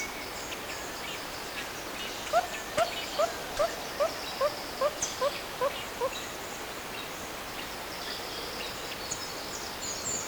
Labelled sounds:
Long-tailed Ground Roller (Uratelornis chimaera)
- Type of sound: song